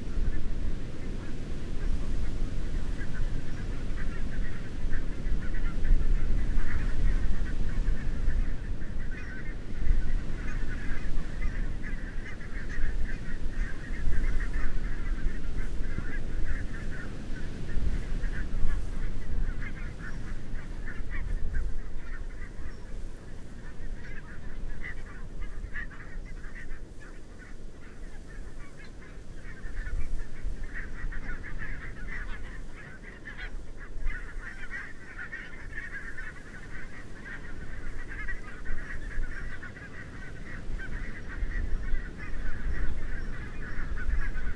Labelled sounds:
Barnacle Goose (Branta leucopsis)